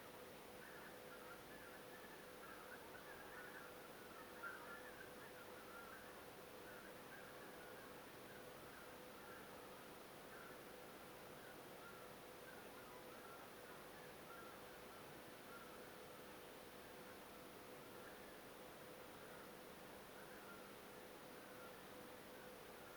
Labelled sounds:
Greater White-fronted Goose (Anser albifrons)